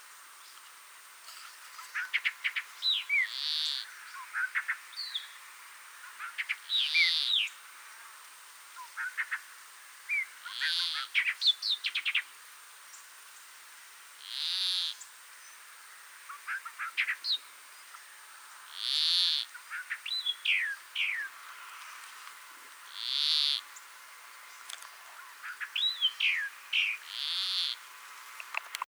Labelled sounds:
Peruvian Plantcutter (Phytotoma raimondii)
- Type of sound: song?